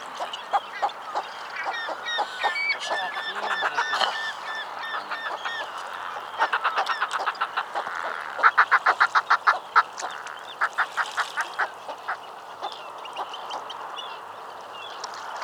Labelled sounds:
Glaucous Gull (Larus hyperboreus)
- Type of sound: call, flight call, song
- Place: Grundarfjörður, Iceland
- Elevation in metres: 0
- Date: 2018-07-17 22:00